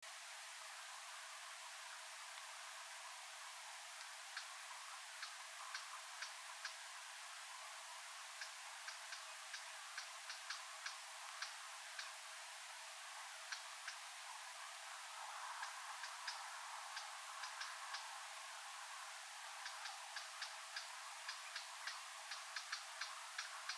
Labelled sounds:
Eurasian Blackcap (Sylvia atricapilla)
- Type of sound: alarm call
- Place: Bobingen / Schwettinger -in Bayern, Germany
- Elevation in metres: 516
- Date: 2018-09-06